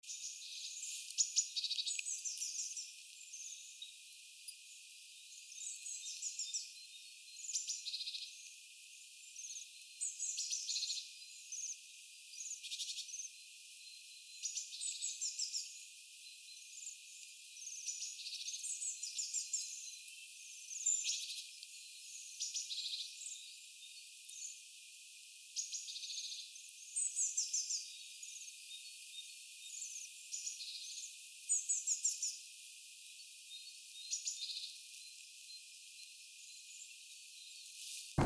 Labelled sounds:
Bohemian Waxwing (Bombycilla garrulus)
- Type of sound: call
- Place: Cheboksary, gorod Cheboksary, Республика Чувашская - Чувашия, Russian Federation
- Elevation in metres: 190
- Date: 2014-03-22 12:30